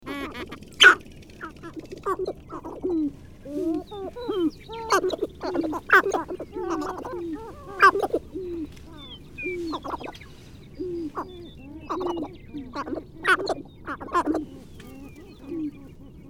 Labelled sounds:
Sharp-tailed Grouse (Tympanuchus phasianellus)
- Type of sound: lekking
- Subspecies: columbianus
- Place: Trapper Mine, Moffat Co., Colorado, United States
- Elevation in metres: 1840
- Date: 2011-05-03 06:30
- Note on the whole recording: Lekking sounds from multiple birds; in this cut various vocal sounds predominate, including low pitched booming, higher pitched clucking, and various raucous sounds